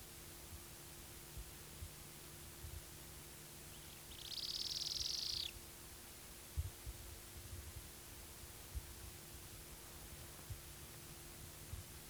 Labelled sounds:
Streak-backed Canastero (Asthenes wyatti)